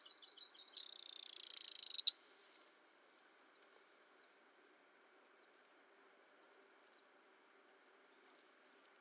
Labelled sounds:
Pallas's Grasshopper Warbler (Helopsaltes certhiola)
- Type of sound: alarm call, rattle
- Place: Slyudyansky District, Irkutskaya oblast', Russian Federation
- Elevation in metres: 460
- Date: 2019-06-19 06:00